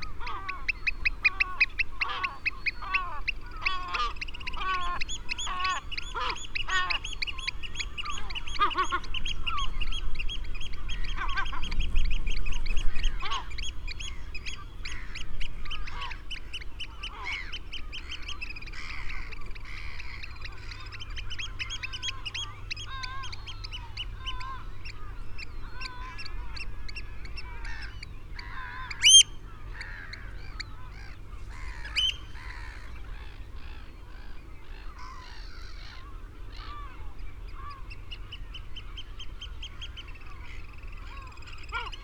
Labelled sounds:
Eurasian Oystercatcher (Haematopus ostralegus)